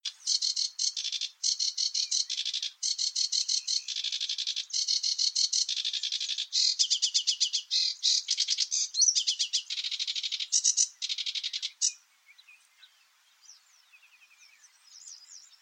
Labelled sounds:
Sedge Warbler (Acrocephalus schoenobaenus)
- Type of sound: song
- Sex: male
- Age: adult
- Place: Donja Bebrina, Općina Klakar, Brodsko-posavska županija, Croatia
- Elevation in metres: 80
- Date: 2021-05-15 08:30